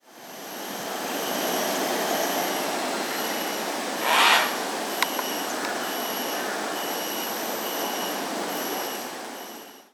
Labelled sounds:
Grey Heron (Ardea cinerea)
- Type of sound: call
- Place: Singapore
- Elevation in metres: 10
- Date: 2014-03-12 09:00